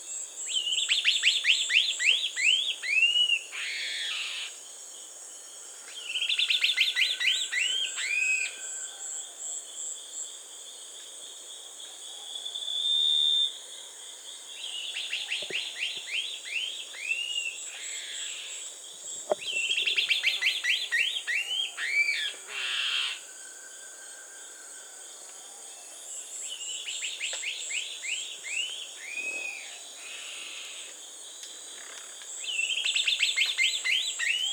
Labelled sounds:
Lunulated Antbird (Oneillornis lunulatus)
- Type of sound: song